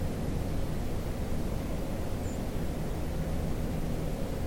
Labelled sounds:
White-throated Sparrow (Zonotrichia albicollis)
- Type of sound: flight call
- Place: Dover, Kent County, Delaware, United States
- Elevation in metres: 10
- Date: 2016-05-09 21:30